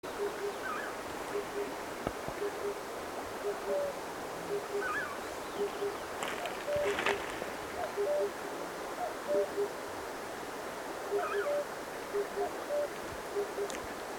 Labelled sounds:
Oriental Cuckoo (Cuculus optatus)
- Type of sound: song
- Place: Momskiy Natsional'nyy Ulus, Sakha Republic, Russian Federation
- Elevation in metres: 440
- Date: 2021-06-10 08:00